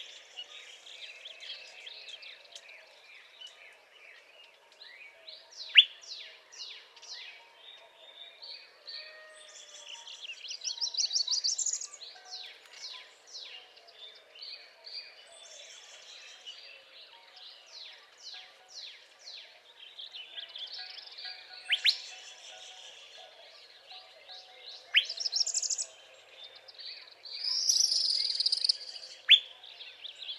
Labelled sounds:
Curve-billed Thrasher (Toxostoma curvirostre)
- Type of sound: call